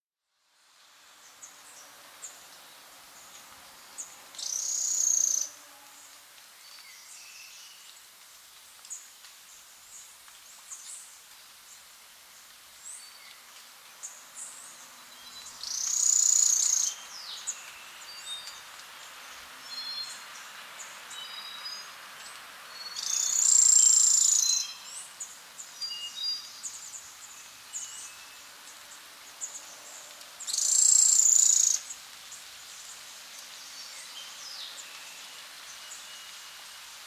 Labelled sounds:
Spotted Barbtail (Premnoplex brunnescens)